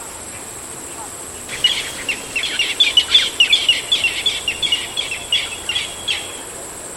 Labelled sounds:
Barred Rail (Hypotaenidia torquata)
- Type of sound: call
- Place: Mount Makiling, Luzon, Philippines
- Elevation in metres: 1000
- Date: 2016-02-21 17:00